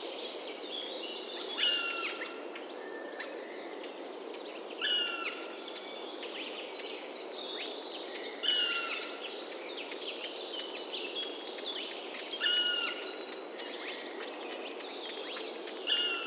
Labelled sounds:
Black Woodpecker (Dryocopus martius)
- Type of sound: call